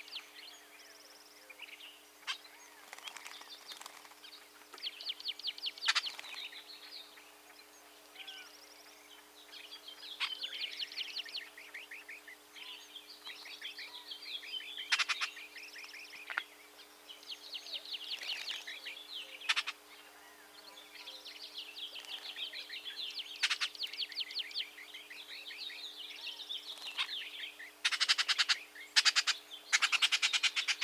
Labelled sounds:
Bullock's Oriole (Icterus bullockii)